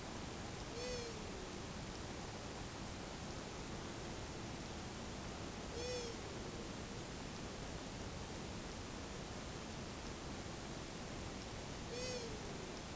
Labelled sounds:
Long-eared Owl (Asio otus)
- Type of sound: song
- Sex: female
- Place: Chavenay, Yvelines, Île-de-France, France
- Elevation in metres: 80
- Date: 2020-04-02 03:00